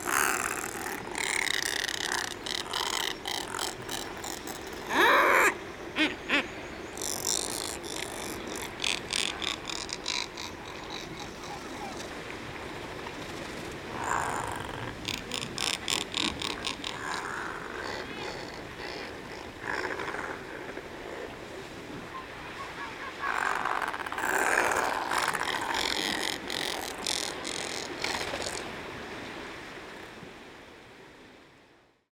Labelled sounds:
Razorbill (Alca torda)
- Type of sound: call